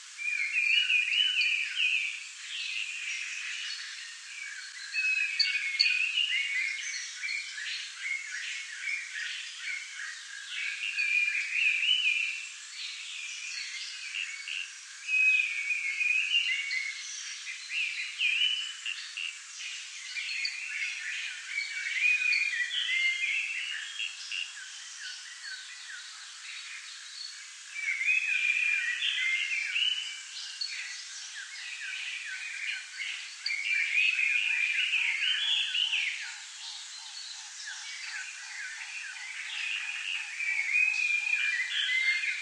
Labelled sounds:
Abyssinian Thrush (Turdus abyssinicus)
- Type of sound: song